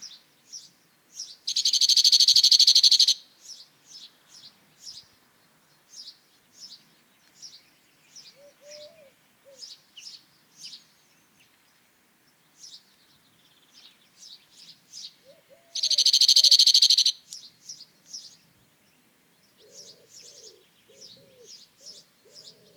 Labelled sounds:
Cirl Bunting (Emberiza cirlus)